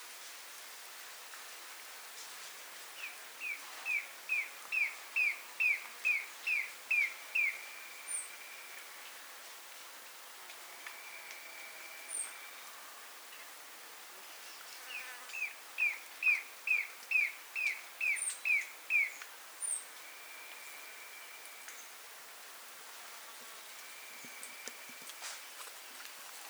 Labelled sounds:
Narrow-billed Antwren (Formicivora iheringi)
- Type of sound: song